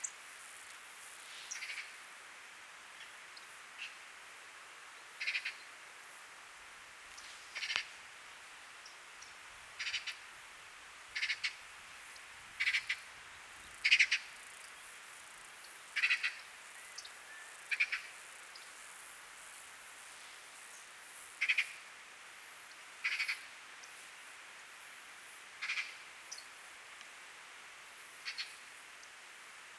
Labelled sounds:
Pine Bunting (Emberiza leucocephalos)
- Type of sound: call, flight call
- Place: Ulaanbaatar, Khan-Uul, Ulaanbaatar, Mongolia
- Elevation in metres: 2000
- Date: 2022-08-25 12:00